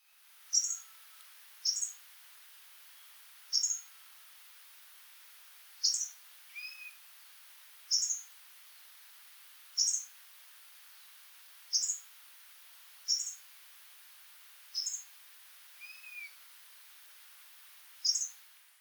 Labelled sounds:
Gansu Leaf Warbler (Phylloscopus kansuensis)
- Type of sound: call
- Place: Phou Sam Soum, Xiangkhouang Province, Laos
- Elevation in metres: 2400
- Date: 2021-01-18 16:15
- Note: Single bird seen feeding along track, calling regularly. First record for Laos and new (regular?) wintering site; previously only known from China/Vietnam border area (Martinex & Kayer 2018, BirdingASIA 29:88-89). Same as XC616969 and XC616970